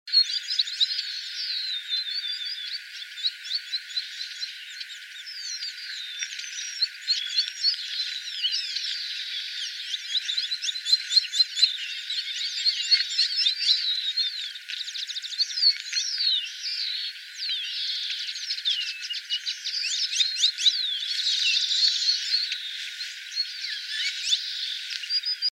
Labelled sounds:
Carib Grackle (Quiscalus lugubris)
- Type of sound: call, song
- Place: Humedal Jaboque, Bogotá, Colombia
- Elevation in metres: 2500
- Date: 2022-02-27 09:30